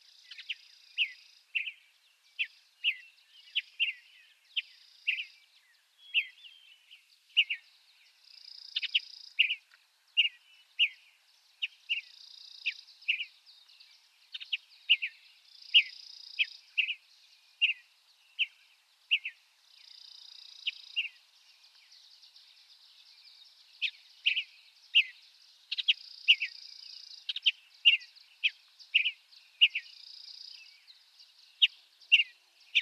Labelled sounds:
Western Bluebird (Sialia mexicana)
- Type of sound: dawn song